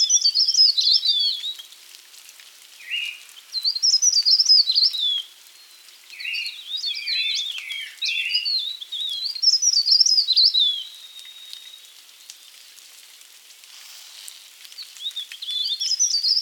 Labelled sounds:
Mountain Leaf Warbler (Phylloscopus trivirgatus)
- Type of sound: song